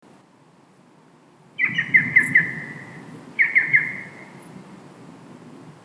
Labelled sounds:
European Green Woodpecker (Picus viridis)
- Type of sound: call
- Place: Augsburg, Siebentischwald, east of past Behringer Hof, Germany
- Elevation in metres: 500
- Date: 2017-07-23 20:30